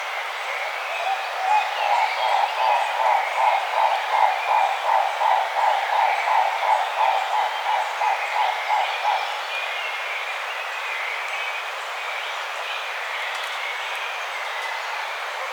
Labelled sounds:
Livingstone's Turaco (Tauraco livingstonii)
- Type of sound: song
- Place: Vikongwa camp and general area, Ndundulu, Udzungwa Mts, Tanzania
- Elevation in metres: 1385
- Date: 2018-11-03 05:38
- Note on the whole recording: Volume increase and high pass filter applied using Audacity. Song from morning roost site(s)